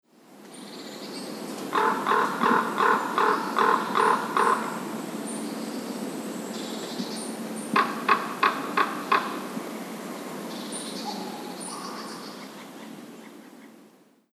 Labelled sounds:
Northern Raven (Corvus corax)
- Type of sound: call
- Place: Naturpark Stromberg-Heuchelberg, Baden-Württemberg, Germany
- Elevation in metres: 400
- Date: 2014-09-08
- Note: Same birds as XC195281 and XC195285. Late morning in mixed forest